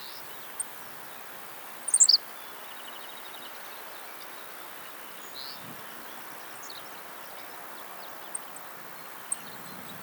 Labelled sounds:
Henslow's Sparrow (Centronyx henslowii)